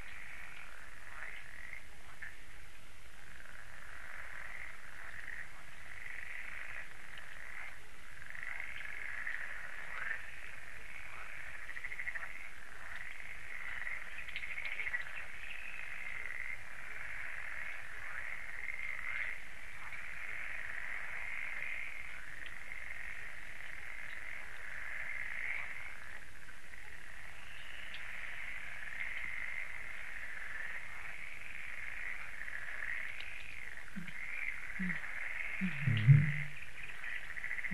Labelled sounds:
Eurasian Bittern (Botaurus stellaris)
- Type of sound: song